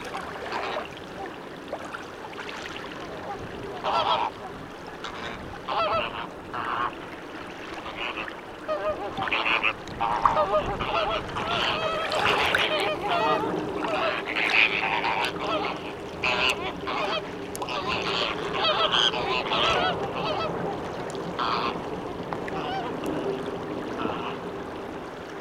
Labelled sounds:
American Flamingo (Phoenicopterus ruber)
- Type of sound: call